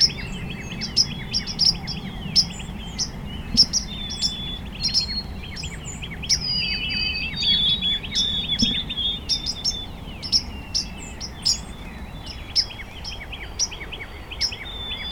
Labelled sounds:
White-throated Sparrow (Zonotrichia albicollis)